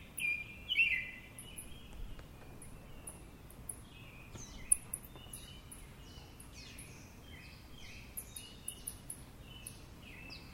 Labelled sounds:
Black-billed Thrush (Turdus ignobilis)
- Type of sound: dawn song